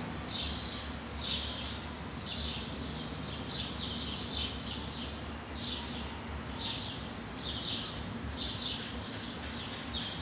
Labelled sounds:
Bananaquit (Coereba flaveola)